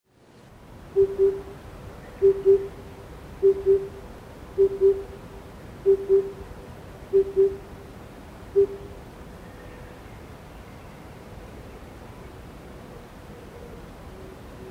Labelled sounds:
Oriental Cuckoo (Cuculus optatus)
- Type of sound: song
- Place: Kunashir Is., Sahalinskaya oblast', Russian Federation
- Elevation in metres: 80
- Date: 2013-07-18 14:00